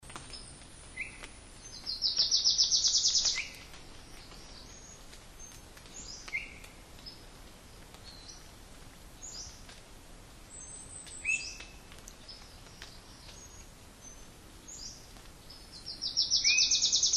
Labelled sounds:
Wilson's Warbler (Cardellina pusilla)
- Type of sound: playback-used:no